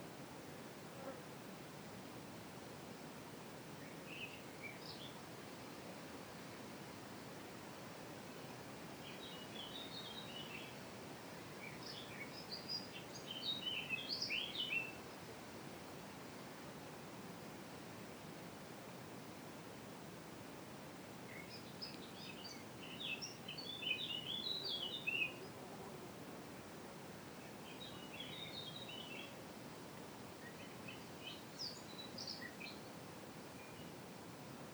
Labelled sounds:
Eurasian Blackcap (Sylvia atricapilla)